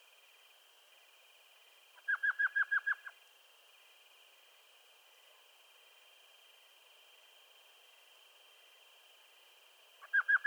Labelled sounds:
Elf Owl (Micrathene whitneyi)
- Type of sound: song